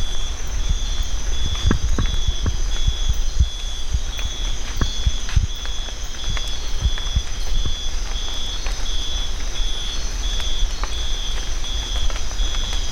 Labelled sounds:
Spectacled Owl (Pulsatrix perspicillata)
- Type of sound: song